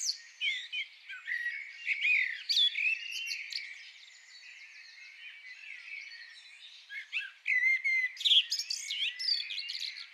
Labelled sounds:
Common Blackbird (Turdus merula)